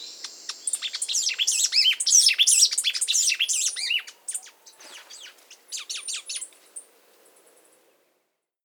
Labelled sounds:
Grey-headed Tanager (Eucometis penicillata)
- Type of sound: song
- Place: Mana Dulce, Cundinamarca, Colombia
- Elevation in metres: 380
- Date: 2020-05-22 16:00